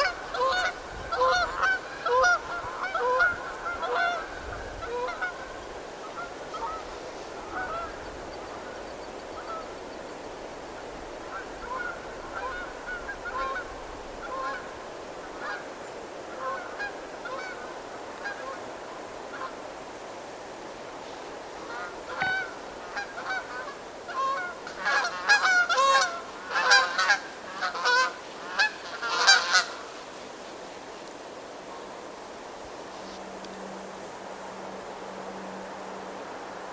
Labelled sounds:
Canada Goose (Branta canadensis)